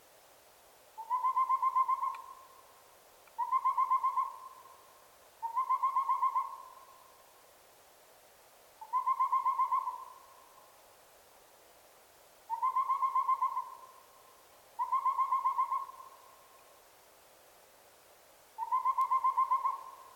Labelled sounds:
Boreal Owl (Aegolius funereus)
- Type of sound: song
- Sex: male
- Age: adult
- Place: Gmina Radków (near Kudowa-Zdrój), kłodzki, Województwo dolnośląskie, Poland
- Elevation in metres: 750
- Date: 2019-04-20 20:40